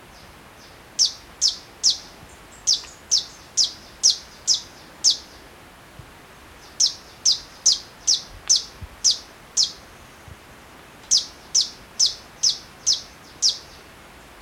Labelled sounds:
Brown Violetear (Colibri delphinae)
- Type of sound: song